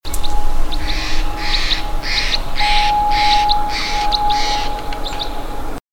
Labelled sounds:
Steller's Jay (Cyanocitta stelleri)
- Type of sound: call
- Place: Rocky Point Bird Observatory, Metchosin, Vancouver Island, BC, Canada
- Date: 2012-09-03 10:11